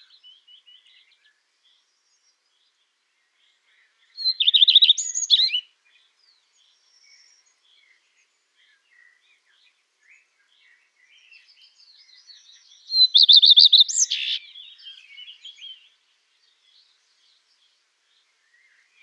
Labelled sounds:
Common Redstart (Phoenicurus phoenicurus)
- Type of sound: song